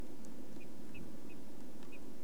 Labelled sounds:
Water Rail (Rallus aquaticus)
- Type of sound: nocturnal flight call
- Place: Beaumont-lès-Valence, Drôme, Auvergne-Rhône-Alpes, France
- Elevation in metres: 150
- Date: 2020-03-25 22:01
- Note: No filter, certainly night migration - SM4